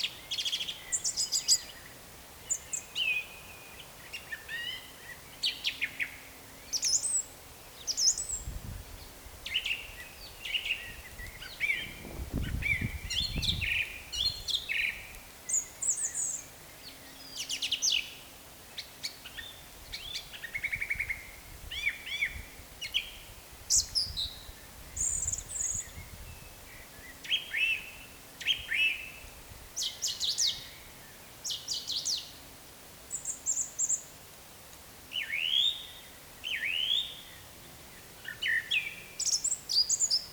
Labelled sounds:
Song Thrush (Turdus philomelos)
- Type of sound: song